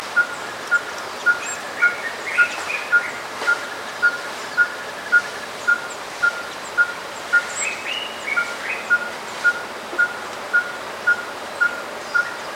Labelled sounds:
Red-fronted Tinkerbird (Pogoniulus pusillus)
- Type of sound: song
- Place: Research Flats on campus, University of Dar es salaam, Tanzania
- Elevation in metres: 100
- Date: 2019-01-06 10:30